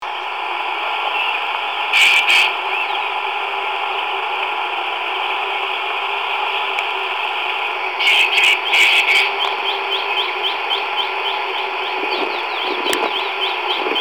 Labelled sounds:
Hooded Treepie (Crypsirina cucullata)
- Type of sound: call
- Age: adult
- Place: Padaung (near Sinde), Pyay, Bago Region, Myanmar
- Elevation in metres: 70
- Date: 2015-03-26 16:30